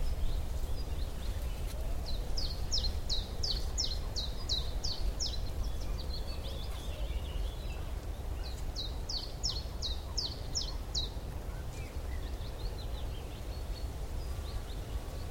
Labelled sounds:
Common Chiffchaff (Phylloscopus collybita)
- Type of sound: song